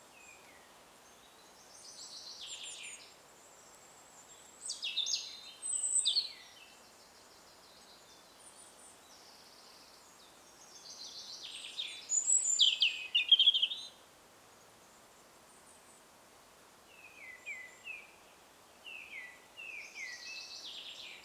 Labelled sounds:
European Robin (Erithacus rubecula)
- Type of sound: song